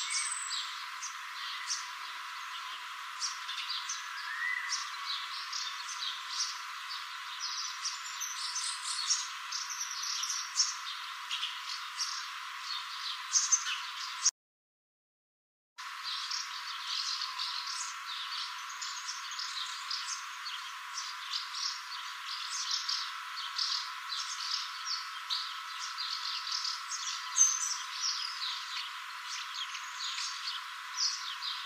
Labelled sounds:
Little Swift (Apus affinis)
- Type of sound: flight call